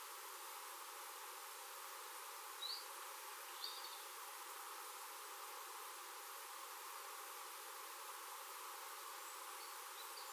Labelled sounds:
Common Chiffchaff (Phylloscopus collybita)
- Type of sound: call